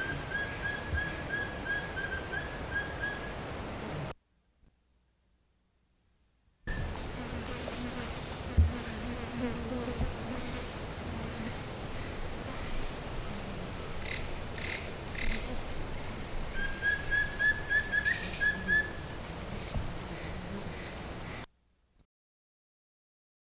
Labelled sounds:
Wing-barred Piprites (Piprites chloris)